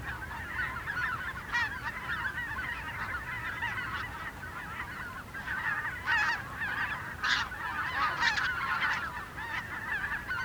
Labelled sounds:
Greater White-fronted Goose (Anser albifrons)
- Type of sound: flight call